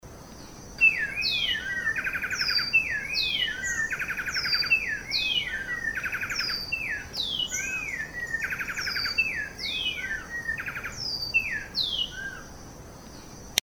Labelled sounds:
Coraya Wren (Pheugopedius coraya)
- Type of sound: song
- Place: Finca El Danubio, Morelia (Caquetá), Colombia
- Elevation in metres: 400
- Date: 2020-10-17 09:30